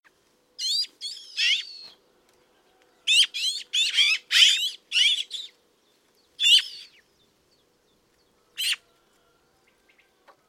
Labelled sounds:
Eurasian Magpie (Pica pica)
- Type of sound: begging call, call, hatchling or nestling
- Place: Skjellbreid, Lierne, Trøndelag, Norway
- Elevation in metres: 360
- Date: 2020-07-03 17:55